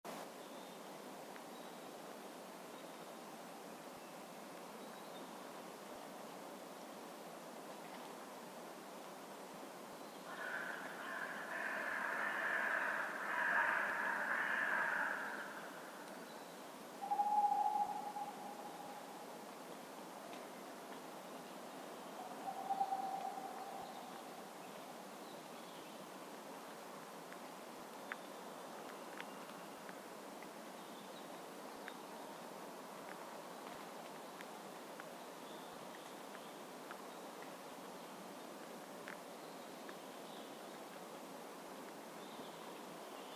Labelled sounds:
Tawny Owl (Strix aluco)
- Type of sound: song
- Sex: male
- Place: Fischach (near Augsburg), Schwaben, Bayern, Germany
- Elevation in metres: 500
- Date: 2016-06-14 04:00
- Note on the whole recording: "at earliest morning-sounsc" -- in beech wood -- sound was trapped .(hab.AA) ...vielen dank an 'katha u. max', die meinen recorder vorort brachten!